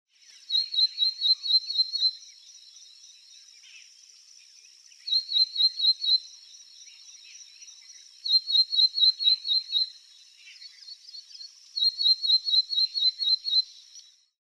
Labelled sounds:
Ashy Prinia (Prinia socialis)
- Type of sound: song
- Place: Manas National Park, Assam, India
- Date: 2018-04-09 06:30